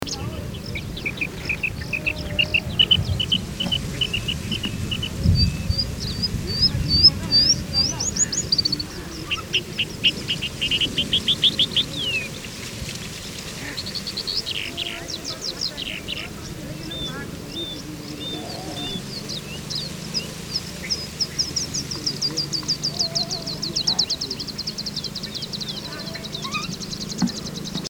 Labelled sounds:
Singing Bush Lark (Mirafra cantillans)
- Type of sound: flight call, song
- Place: Shokaliya village outskirts, Ajmer District, India
- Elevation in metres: 400
- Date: 2018-07-23 16:30